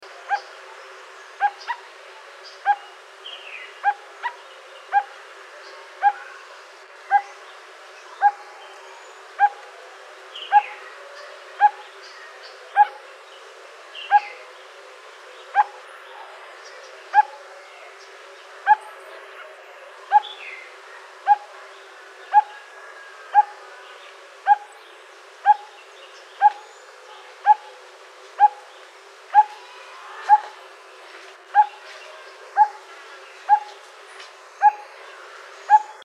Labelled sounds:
Coppersmith Barbet (Psilopogon haemacephalus)
- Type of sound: call, song
- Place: Aldona, North Goa, Goa, India
- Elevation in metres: 0
- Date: 2013-12-24 08:56